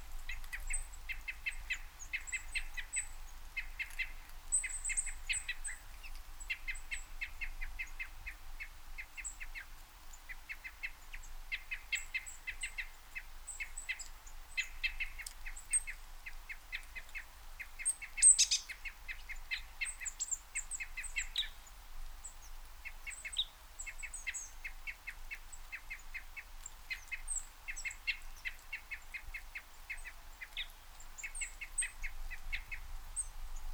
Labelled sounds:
Red Crossbill (Loxia curvirostra)